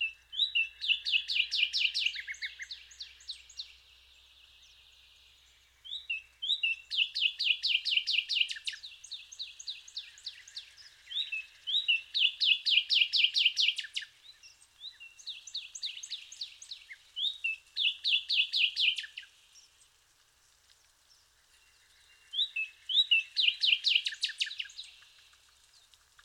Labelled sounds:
Northern Cardinal (Cardinalis cardinalis)
- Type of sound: song